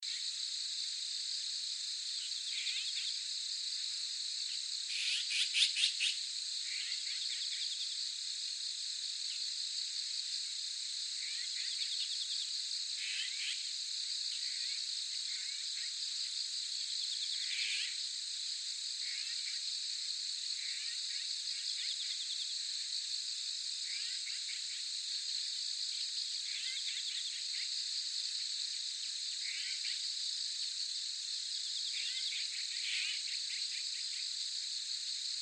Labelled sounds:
Azure-winged Magpie (Cyanopica cyanus)
- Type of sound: call
- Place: Seosan-si, Chungcheongnam-do, South Korea
- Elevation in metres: 40
- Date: 2014-09-07 10:00
- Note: calls from a flock of roughly 50 birds